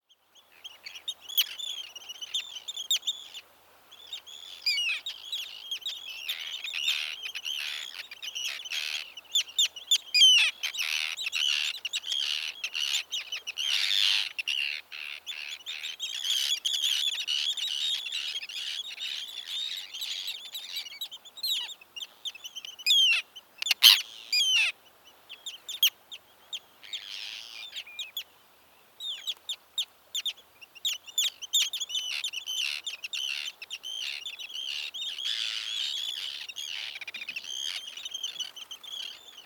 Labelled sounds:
Arctic Tern (Sterna paradisaea)
- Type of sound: alarm call, call, flight call
- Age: adult
- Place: Klepp, Rogaland, Norway
- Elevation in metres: 0
- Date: 2021-06-07 08:30
- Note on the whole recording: Recording from a colony with 15+ pairs